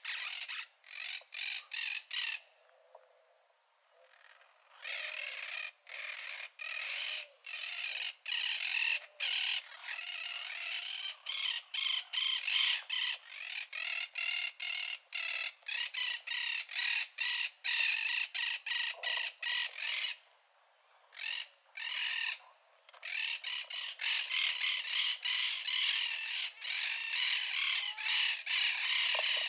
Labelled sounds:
Monk Parakeet (Myiopsitta monachus)
- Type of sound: call